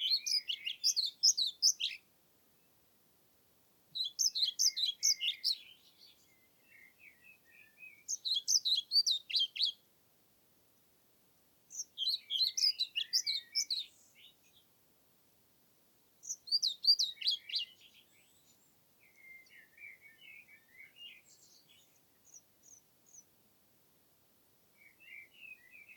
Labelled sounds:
European Pied Flycatcher (Ficedula hypoleuca)
- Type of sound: song